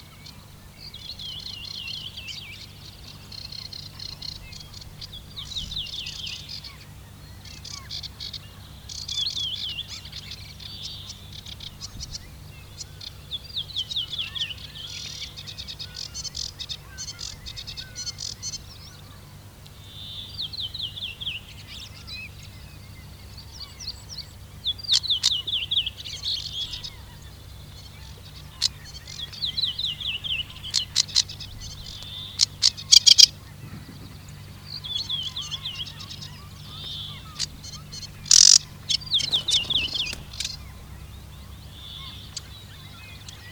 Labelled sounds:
Sedge Warbler (Acrocephalus schoenobaenus)